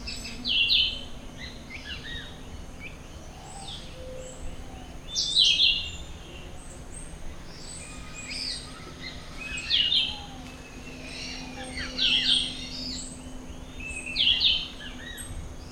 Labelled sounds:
Chivi Vireo (Vireo chivi)
- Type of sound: song
- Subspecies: solimoensis
- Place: Iranduba, Amazonas, Brazil
- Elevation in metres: 20
- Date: 2016-07-24 07:30